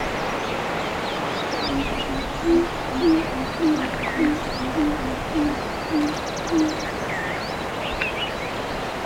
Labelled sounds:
Greater Coucal (Centropus sinensis)
- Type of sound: song
- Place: Kheri Mansingh, Dehradun, Uttarakhand, India
- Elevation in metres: 800
- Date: 2019-04-15 07:00